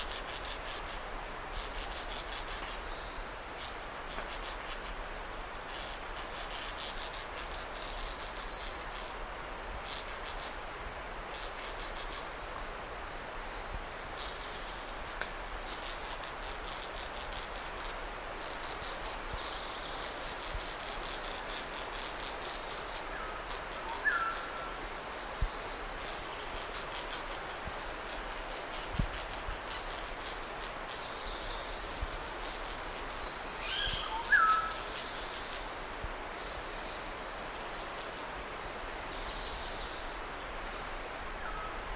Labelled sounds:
Sao Tome Paradise Flycatcher (Terpsiphone atrochalybeia)
- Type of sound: call
- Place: Monte Carmo, Sao Tome
- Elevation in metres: 130
- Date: 2016-08-12 08:35